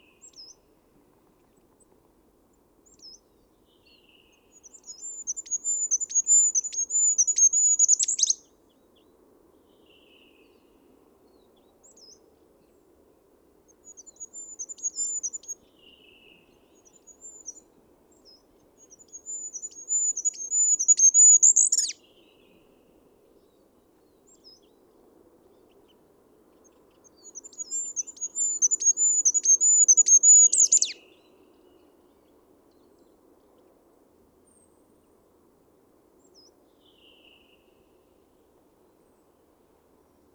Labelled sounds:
Goldcrest (Regulus regulus)
- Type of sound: song